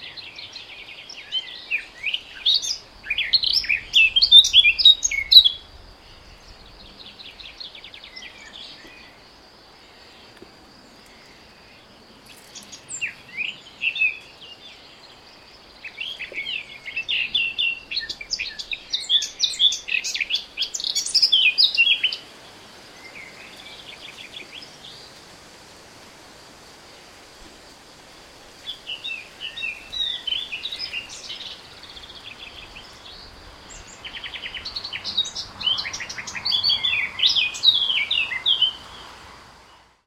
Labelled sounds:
Eurasian Blackcap (Sylvia atricapilla)
- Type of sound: song